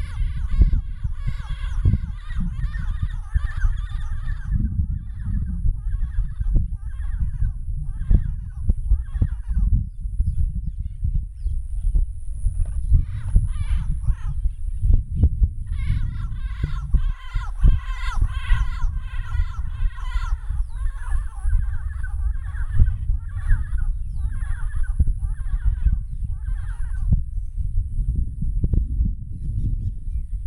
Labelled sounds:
Yellow-naped Amazon (Amazona auropalliata)
- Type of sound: masl approx song